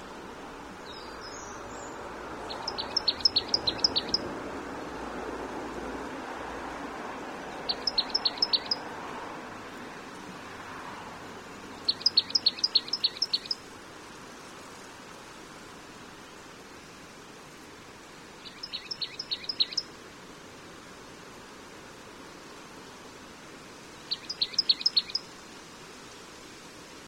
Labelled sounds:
Marsh Tit (Poecile palustris)
- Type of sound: song